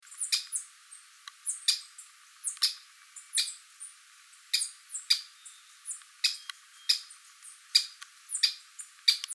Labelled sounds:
Streak-breasted Treehunter (Thripadectes rufobrunneus)
- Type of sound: alarm call
- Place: Cerro Azahar, La Paz, San Ramón, Provincia de Alajuela, Costa Rica
- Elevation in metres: 1570
- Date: 2018-05-27 14:00